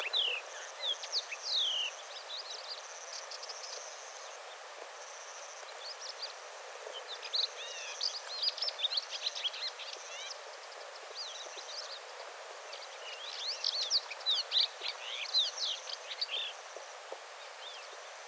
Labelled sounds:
Thekla's Lark (Galerida theklae)
- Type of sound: flight call, song
- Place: Barragem da Malhada do Peres, Tavira, Faro, Portugal
- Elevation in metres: 70
- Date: 2020-09-21 19:32